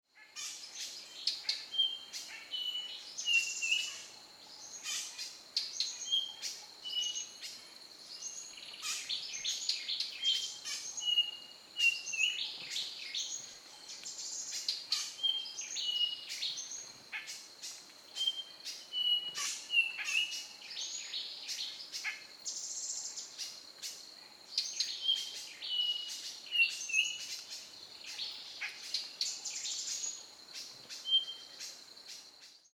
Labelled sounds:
Pale Blue Flycatcher (Cyornis unicolor)
- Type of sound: song
- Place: Dosdewa Forest Trail, Karimganj, Assam, India
- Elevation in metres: 80
- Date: 2018-11-12 11:00